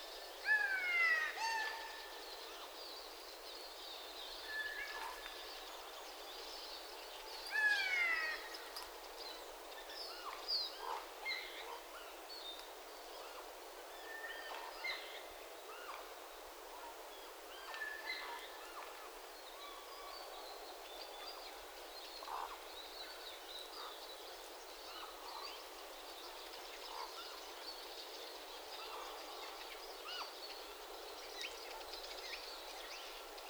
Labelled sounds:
Eurasian Jay (Garrulus glandarius)
- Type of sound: call